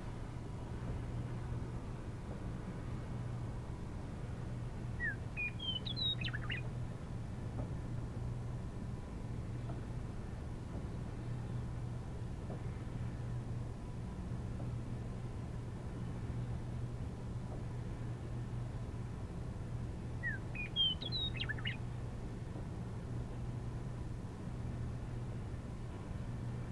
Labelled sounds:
Western Meadowlark (Sturnella neglecta)
- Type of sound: song